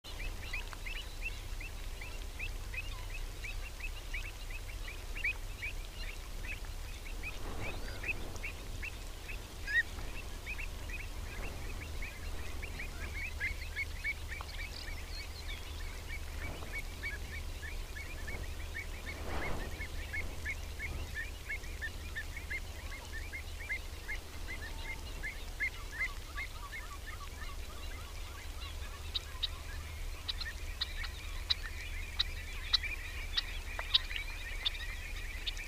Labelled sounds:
Pied Avocet (Recurvirostra avosetta)
- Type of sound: call, flight call
- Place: salinas de bonanza, sanlúcar de barrameda, cádiz, andalucía, Spain
- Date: 2016-06-18